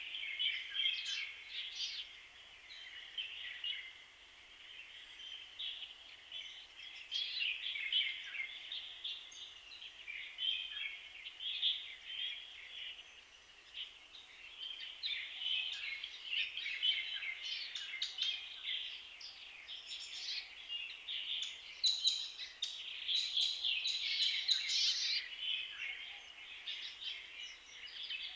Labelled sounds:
Brambling (Fringilla montifringilla)
- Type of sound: call, subsong
- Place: Yexie, Songjiang, Shanghai, China
- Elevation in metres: 0
- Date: 2024-02-25 07:27